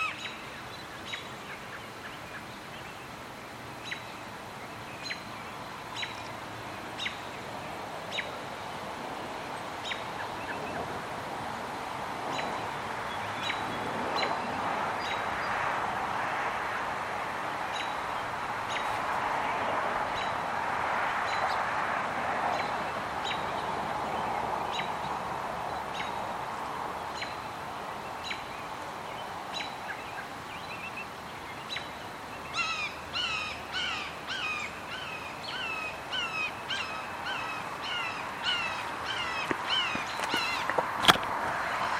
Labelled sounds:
Red-shouldered Hawk (Buteo lineatus)
- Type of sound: call